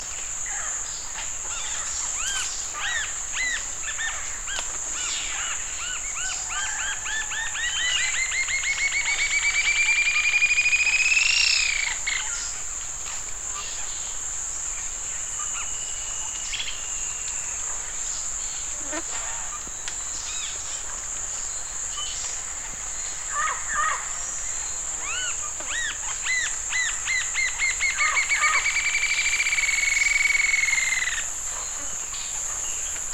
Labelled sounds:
Green-tailed Jacamar (Galbula galbula)
- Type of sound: song
- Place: Lower Rio Caura area, Bolivar, Venezuela
- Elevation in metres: 50
- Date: 1997-03-26 17:00
- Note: ID certainty 100%. (Archiv. tape 55 side B track 7 seq. A)